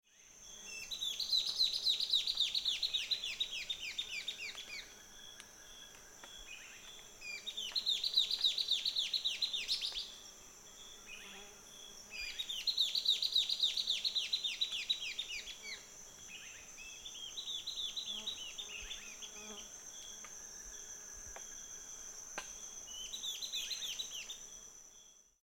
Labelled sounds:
Spot-backed Antbird (Hylophylax naevius)
- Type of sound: song
- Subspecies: theresae
- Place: Borba, Amazonas, Brazil
- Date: 2009-07-19